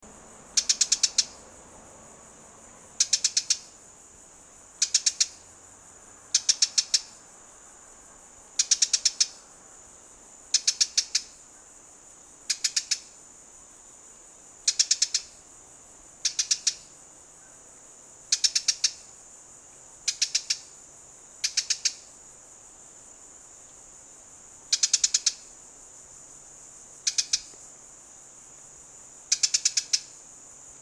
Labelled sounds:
Antioquia Wren (Thryophilus sernai)
- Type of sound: alarm call
- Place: Bolombolo, Antioquia, Colombia
- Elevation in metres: 750
- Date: 2017-08-18 10:00